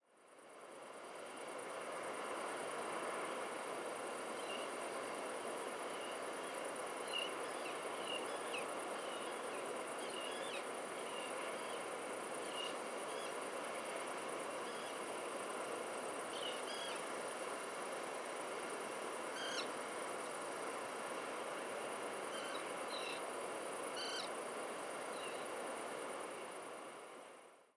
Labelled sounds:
Arctic Tern (Sterna paradisaea)
- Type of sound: nocturnal flight call
- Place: Landsort, Nynäshamn Municipality, Stockholms län, Sweden
- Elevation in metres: 10
- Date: 2023-08-03 23:30